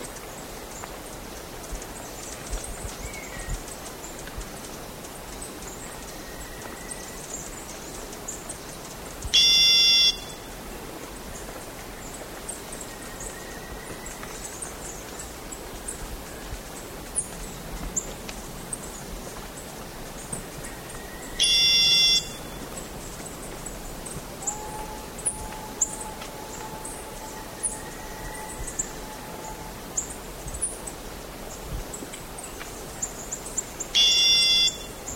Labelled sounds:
White-eared Solitaire (Entomodestes leucotis)
- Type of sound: song